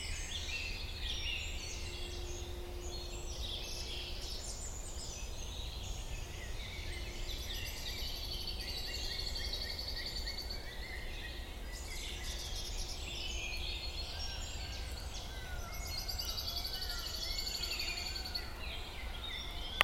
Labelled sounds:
Common Chaffinch (Fringilla coelebs)